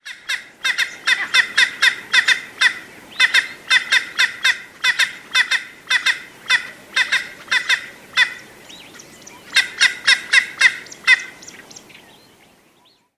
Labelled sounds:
Red-necked Spurfowl (Pternistis afer)
- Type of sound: alarm call, call
- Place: Kap River Nature Reserve, Western District, Eastern Cape, South Africa
- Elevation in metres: 90
- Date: 2019-09-29 07:10